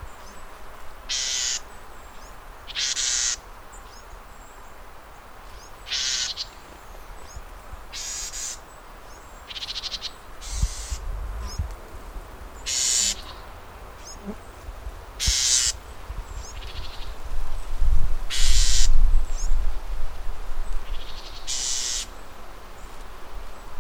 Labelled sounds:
House Wren (Troglodytes aedon)
- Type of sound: call